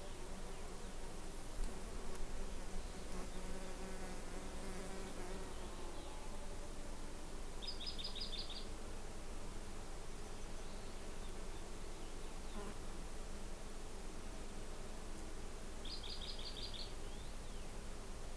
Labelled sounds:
Dusky Warbler (Phylloscopus fuscatus)
- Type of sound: song